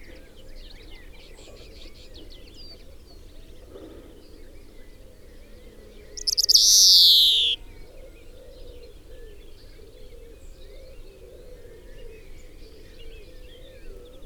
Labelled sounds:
European Greenfinch (Chloris chloris)
- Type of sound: call